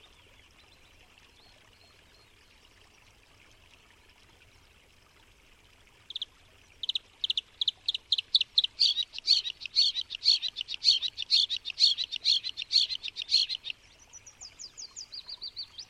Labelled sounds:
Bluethroat (Luscinia svecica)
- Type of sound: song